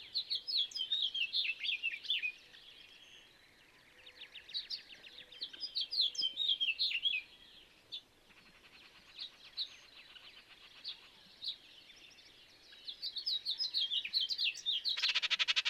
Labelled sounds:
Bullock's Oriole (Icterus bullockii)